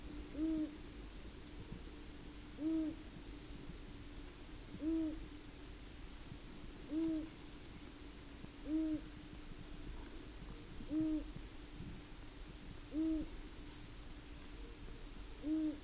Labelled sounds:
Long-eared Owl (Asio otus)
- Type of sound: song
- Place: Saint-Lucien, Eure-et-Loir, Centre-Val de Loire, France
- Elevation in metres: 130
- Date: 2021-04-19 21:30